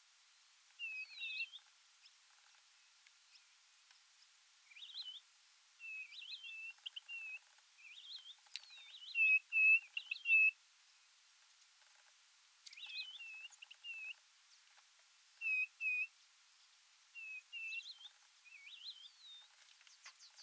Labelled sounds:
Rufous-naped Lark (Mirafra africana)
- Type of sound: song